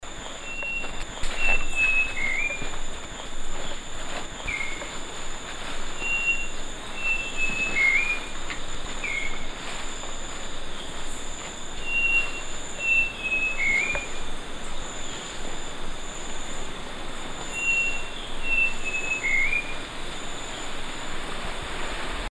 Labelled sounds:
Rusty Mouse-warbler (Origma murina)
- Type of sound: song
- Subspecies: murina
- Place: Keki Lodge area, Madang Province, Papua New Guinea
- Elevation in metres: 850
- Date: 2015-07-29 14:17